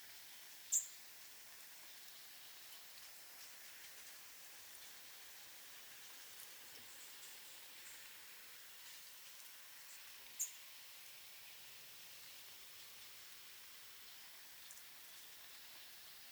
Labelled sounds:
Black-and-white Warbler (Mniotilta varia)
- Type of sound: call